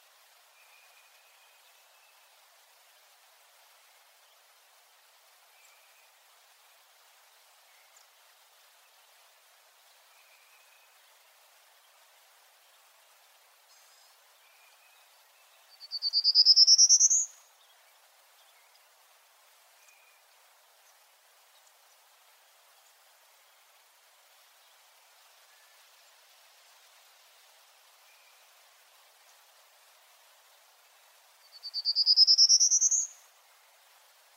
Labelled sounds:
Prairie Warbler (Setophaga discolor)
- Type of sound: song